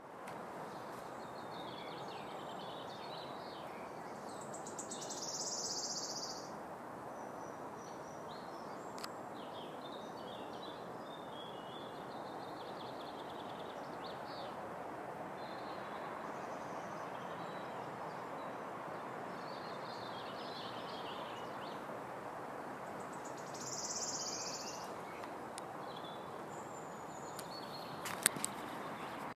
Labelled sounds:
Wood Warbler (Phylloscopus sibilatrix)
- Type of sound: song
- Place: Cherwell (near Banbury), Oxfordshire, England, United Kingdom
- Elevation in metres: 90
- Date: 2017-04-26 12:30